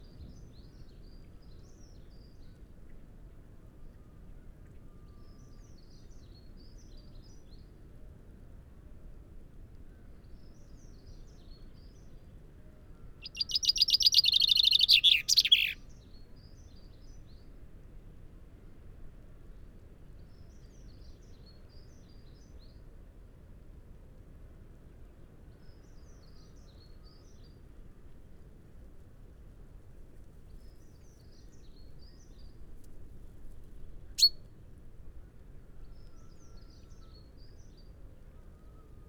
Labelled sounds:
Common Chaffinch (Fringilla coelebs)